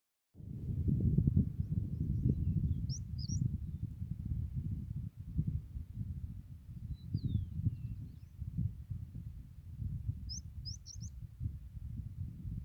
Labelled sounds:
Horned Lark (Eremophila alpestris)
- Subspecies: peregrina
- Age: adult
- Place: Toca, Boyacá, Colombia
- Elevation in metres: 2700
- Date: 2017-12-20 13:30